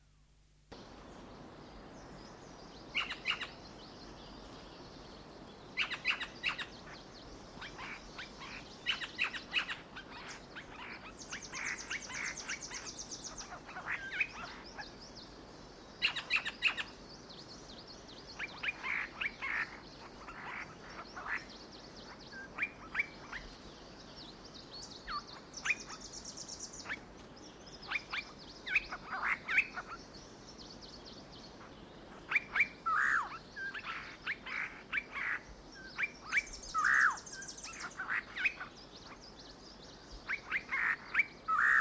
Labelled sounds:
Great Parrotbill (Conostoma aemodium)
- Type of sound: song
- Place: Wolong, near the Wo Yu Ping research station, China
- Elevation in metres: 2500
- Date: 1999-06-04
- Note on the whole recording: Previously published on AVoCet as AV4982. Certainty: 100%. ID determined by: not specifically indicated; recordist normally sees birds recorded and indicates if any question. Response to playback. GPS: xeno-canto. the second set of calls are a response to playback of the first set of calls which is presumably the song